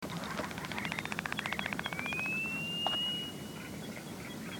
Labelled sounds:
Eastern Clapper Lark (Mirafra fasciolata)
- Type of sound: song
- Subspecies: fasciolata
- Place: Benfontijn Gamereserve, Lejweleputswa, Free State, South Africa
- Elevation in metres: 1200
- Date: 2013-02-01